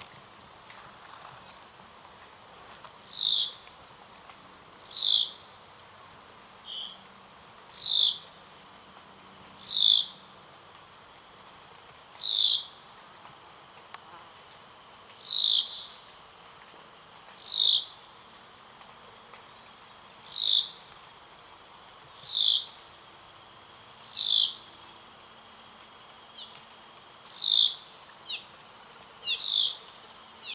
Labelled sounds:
Apapane (Himatione sanguinea)
- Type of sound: call